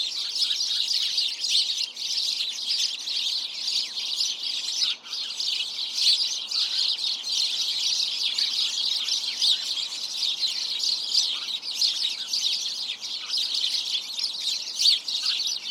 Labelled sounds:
House Sparrow (Passer domesticus)